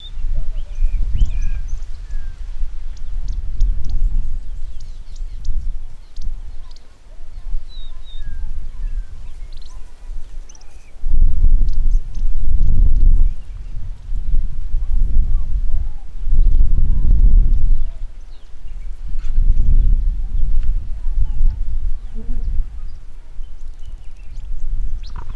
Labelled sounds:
Landana Firefinch (Lagonosticta landanae)
- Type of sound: call
- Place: River Valley - Morro de Moco (ANGOLA BIRDING ROUTE), Angola
- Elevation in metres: 1700
- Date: 2021-08-29 10:15